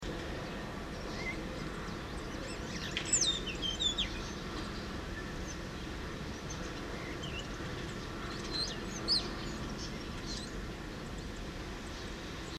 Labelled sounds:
Common Starling (Sturnus vulgaris)
- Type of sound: imitation, song, mimicry/imitation
- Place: Premià de Mar, Spain
- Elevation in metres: 0
- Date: 2020-11-14 08:00